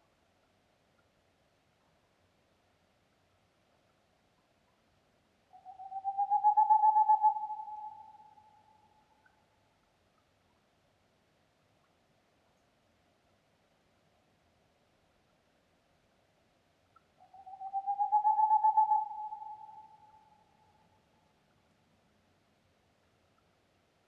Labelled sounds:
Boreal Owl (Aegolius funereus)
- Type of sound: song